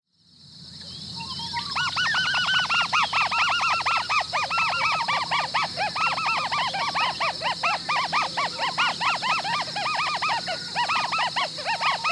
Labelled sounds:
White-browed Crake (Poliolimnas cinereus)
- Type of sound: song
- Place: Georgetown, Etheridge Shire, Queensland, Australia
- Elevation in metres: 260
- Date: 2022-02-01 08:30